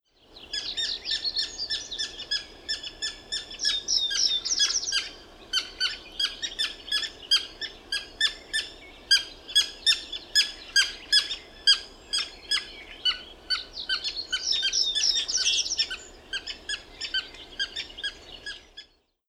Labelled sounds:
Common Tern (Sterna hirundo)
- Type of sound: call
- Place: Fårskäret, Nordmaling Municipality, Västerbottens län, Sweden
- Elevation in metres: 0
- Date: 2021-05-12 04:00